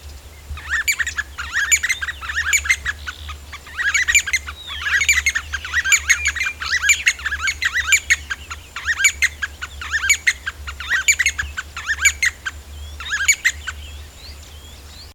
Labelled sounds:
D'Arnaud's Barbet (Trachyphonus darnaudii)